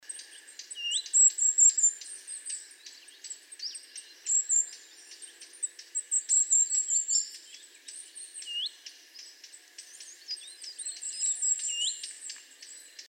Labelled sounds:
Goldcrest (Regulus regulus)
- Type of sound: call
- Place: Meadow Nannhofen, Oberbayern, Bayern, Germany
- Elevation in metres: 550
- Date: 2017-08-26